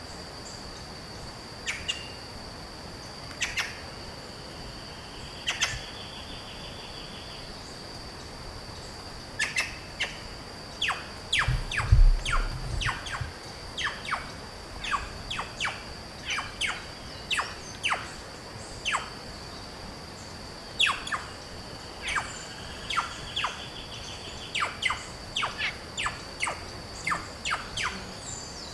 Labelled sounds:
Plush-crested Jay (Cyanocorax chrysops)
- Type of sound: alarm call, call, song
- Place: PP Urugua-i, Misiones, Argentina
- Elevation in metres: 320
- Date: 2019-04-03 08:30